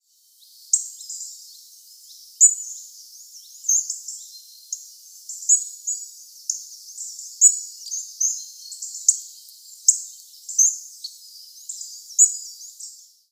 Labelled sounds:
Hawfinch (Coccothraustes coccothraustes)
- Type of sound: call
- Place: Riesewohld, Dithmarschen, Schleswig-Holstein, Germany
- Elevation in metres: 41
- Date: 2008-04-15